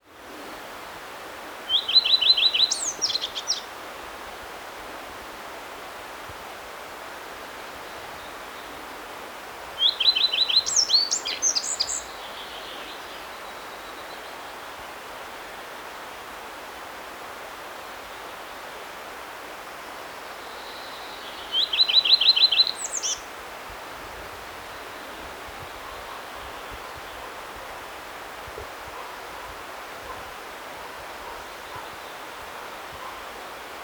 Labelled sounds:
Common Redstart (Phoenicurus phoenicurus)
- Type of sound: song
- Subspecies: phoenicurus
- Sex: male
- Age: adult
- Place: Glen Einich path, Rothiemurchus National Park, Scotland, United Kingdom
- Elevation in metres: 340
- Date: 2022-06-03 09:30